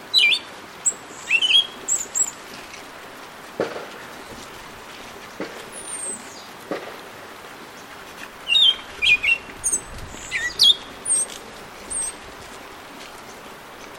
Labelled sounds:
Pale-eyed Thrush (Turdus leucops)
- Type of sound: song